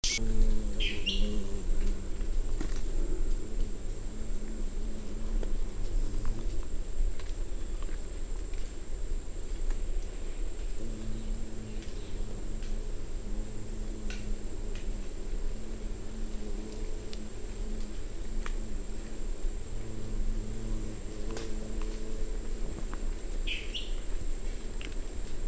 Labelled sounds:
Dwarf Tyrant-Manakin (Tyranneutes stolzmanni)
- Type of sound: song
- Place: Pousada Thaimaçu. Rio São Benedito, Brazil
- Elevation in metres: 170
- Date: 2003-04-08 09:43